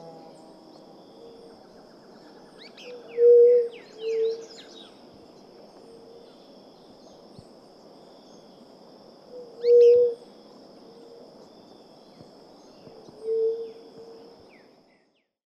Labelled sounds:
White-tipped Dove (Leptotila verreauxi)
- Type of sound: song